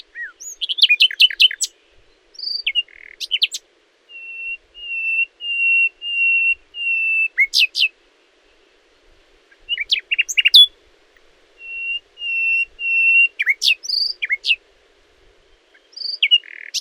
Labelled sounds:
Common Nightingale (Luscinia megarhynchos)
- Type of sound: song